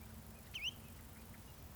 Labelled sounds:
Spotted Redshank (Tringa erythropus)
- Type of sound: flight call
- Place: Gmina Krzywiń (near Jerka), Kościan County, Greater Poland Voivodeship, Poland
- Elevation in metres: 70
- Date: 2021-08-10 10:33
- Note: Flooded meadows. 5 birds. Recorder Zoom H5+Sennheiser MKE600. No edit